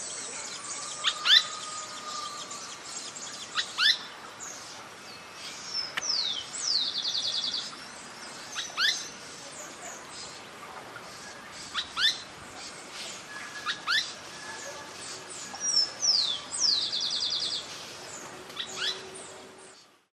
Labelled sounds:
Azara's Spinetail (Synallaxis azarae)
- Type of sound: song